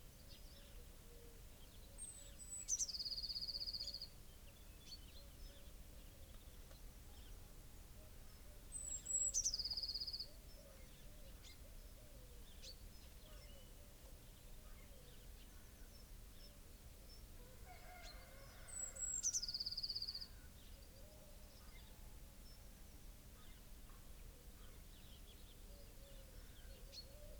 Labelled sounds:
Eurasian Blue Tit (Cyanistes caeruleus)
- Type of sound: song
- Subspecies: obscurus
- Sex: male
- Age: adult
- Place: Ryedale District, (near Helperthorpe), North Yorkshire, England, United Kingdom
- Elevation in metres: 80
- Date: 2021-01-31 07:39
- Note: Blue tit song ... dpa 4060s to twigs to Zoom H5 ... not edited ... background noise